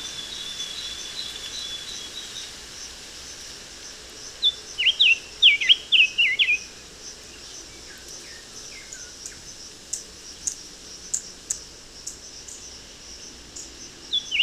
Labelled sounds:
Rose-throated Tanager (Piranga roseogularis)
- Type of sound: song